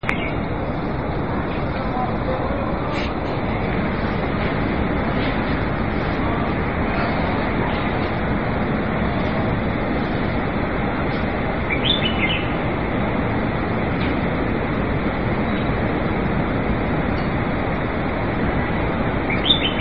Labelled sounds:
Red-whiskered Bulbul (Pycnonotus jocosus)
- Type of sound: call
- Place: Sheung Wan Civic Centre (near Hong Kong), Central And Western District, Hong Kong Island, China
- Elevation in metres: 50
- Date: 2015-02-12 08:30
- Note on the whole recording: First call noticed at 0:15